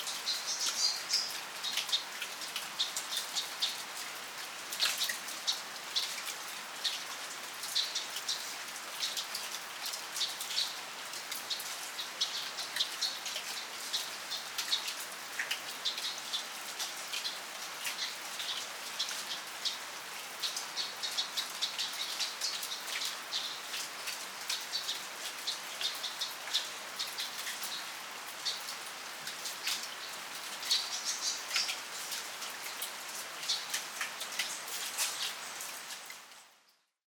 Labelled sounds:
Large Scrubwren (Sericornis nouhuysi)
- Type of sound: call